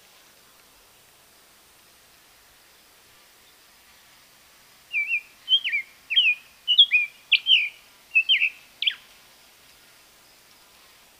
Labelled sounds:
Summer Tanager (Piranga rubra)
- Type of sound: song